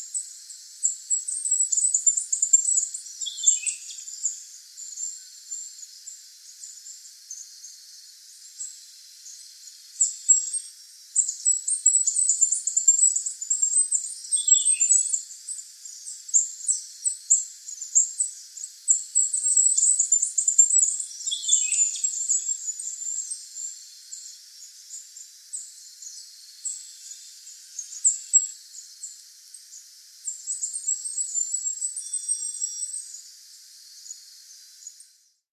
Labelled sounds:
Golden-eyed Flowerpiercer (Diglossa glauca)